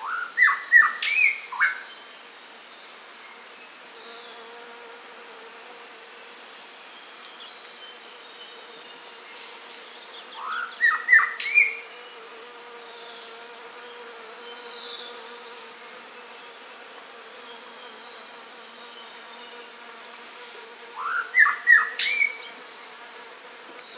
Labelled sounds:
Blue Mockingbird (Melanotis caerulescens)
- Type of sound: song